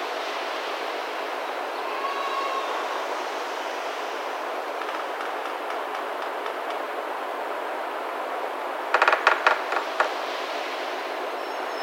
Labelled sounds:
Red-breasted Sapsucker (Sphyrapicus ruber)
- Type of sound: drumming